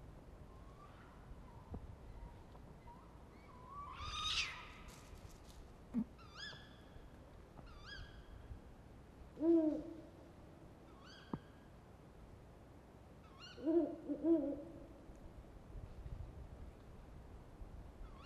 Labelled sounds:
Ural Owl (Strix uralensis)